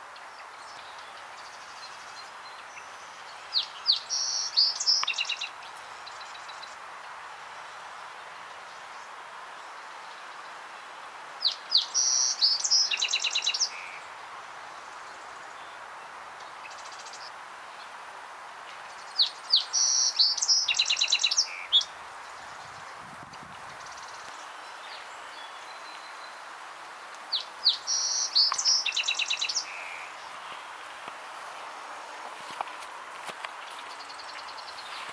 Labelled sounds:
Song Sparrow (Melospiza melodia)
- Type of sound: call